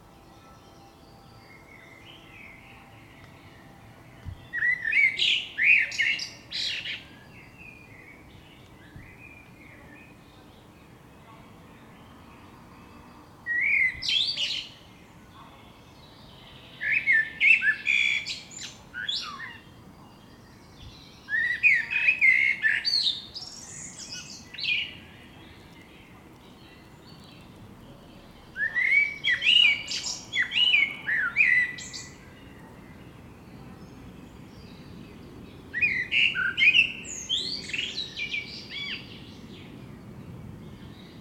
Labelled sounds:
Common Blackbird (Turdus merula)
- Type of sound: song